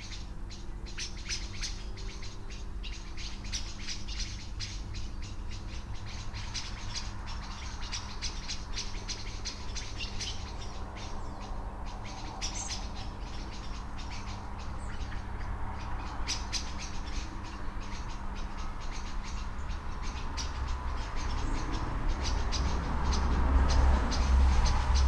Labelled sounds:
Common Blackbird (Turdus merula)